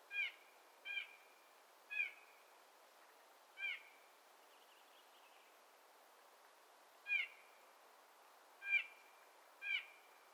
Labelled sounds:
White-breasted Nuthatch (Sitta carolinensis)